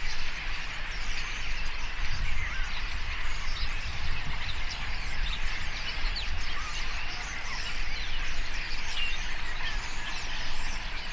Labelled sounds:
Common Starling (Sturnus vulgaris)
- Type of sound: call